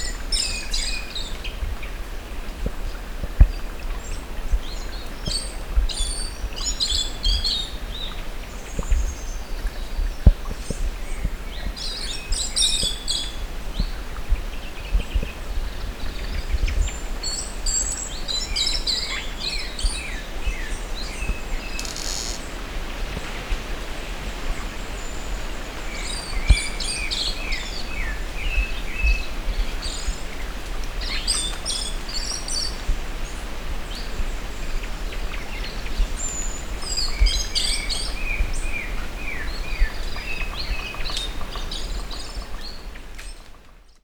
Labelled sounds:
Blacksmith Thrush (Turdus subalaris)
- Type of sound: song